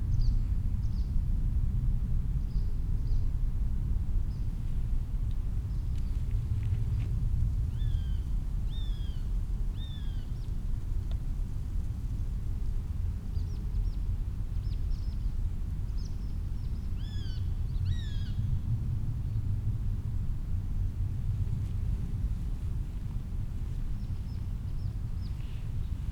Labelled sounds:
Eurasian Sparrowhawk (Accipiter nisus)